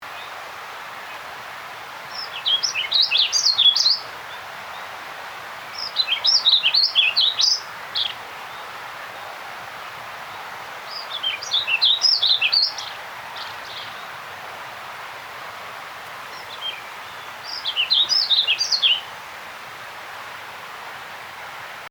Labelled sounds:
Warbling Vireo (Vireo gilvus)
- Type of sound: song
- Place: California (near Coleville), Mono County, California, United States
- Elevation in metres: 2000
- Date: 2017-07-03 06:00
- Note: Singing from some large willow shrubs along a small creek, about 30ft away. Amplified and high pass filter with Audacity